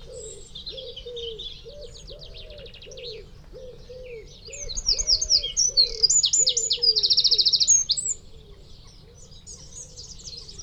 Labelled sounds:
Eurasian Wren (Troglodytes troglodytes)
- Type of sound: song